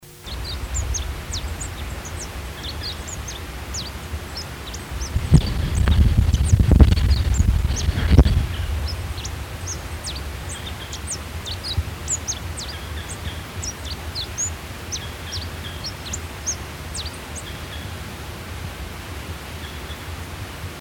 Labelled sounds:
Tucuman Mountain Finch (Poospiza baeri)
- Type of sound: song
- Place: Salta: Finca El Candado, Argentina
- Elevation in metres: 2900
- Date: 2009-03-28 07:20
- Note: Not seen! Must be this species. Sounds so much like garleppi, that I doubt that they are specifically distinct. Tape ref. A 122-126